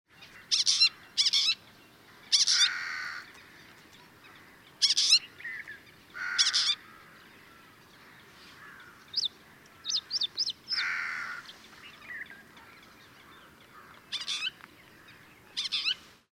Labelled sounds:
Bay-backed Shrike (Lanius vittatus)
- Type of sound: call
- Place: Keoladeo National Park, Bharatpur, Rajasthan, India
- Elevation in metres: 170
- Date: 2019-02-19 09:50